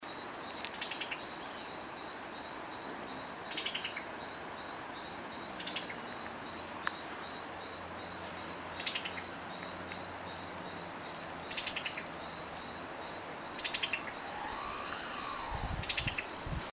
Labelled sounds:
Summer Tanager (Piranga rubra)
- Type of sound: call
- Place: Pava Negra Nature Reserve - Florencia, Caquetá., Colombia
- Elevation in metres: 1400
- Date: 2021-01-25 15:30